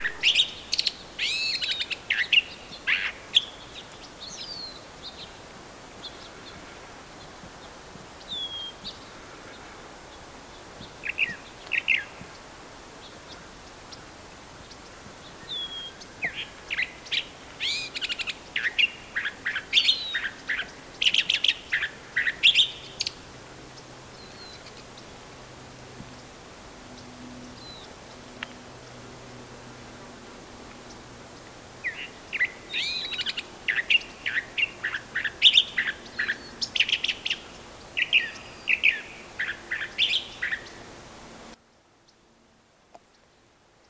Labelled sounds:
California Thrasher (Toxostoma redivivum)
- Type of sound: song
- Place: Rubio Canyon, Altadena, San Gabriel Mountains, Los Angeles County, California, United States
- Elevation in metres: 550
- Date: 2018-12-01 09:26
- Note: Recorded in chaparral on an east-facing slope in the Sun at a range of about 8 meters. An airplane is also audible. Equipment: Sony PCM-M10 recorder and a Sennheiser MKE-400 microphone. Edits: trimmed and normalized to -3 dB